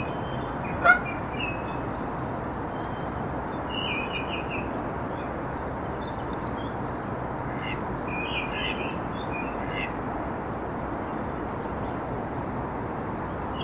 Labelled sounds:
Canada Goose (Branta canadensis)
- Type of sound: call